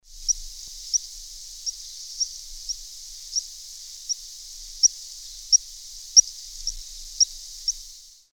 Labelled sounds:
Cinnamon-bellied Ground Tyrant (Muscisaxicola capistratus)
- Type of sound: song
- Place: PN Lanin, Neuquen, Argentina
- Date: 2002-01-20